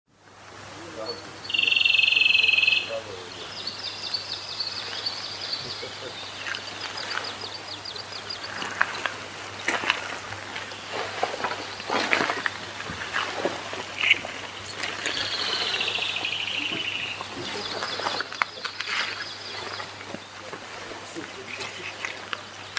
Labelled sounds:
Rufous-tailed Robin (Larvivora sibilans)
- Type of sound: song
- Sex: male
- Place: Ust-Bolsheretsky District, Kamchatka Krai, Russian Federation
- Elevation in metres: 200
- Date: 2019-07-28 08:00